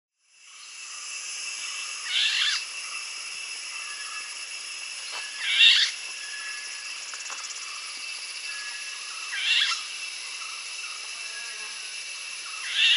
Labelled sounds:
Indian Golden Oriole (Oriolus kundoo)